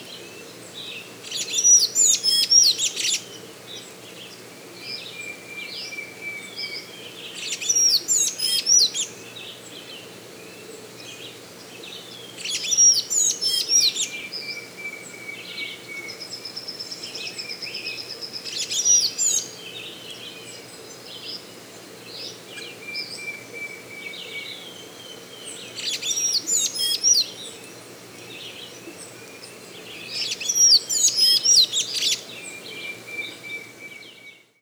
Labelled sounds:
Golden-chevroned Tanager (Thraupis ornata)
- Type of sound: song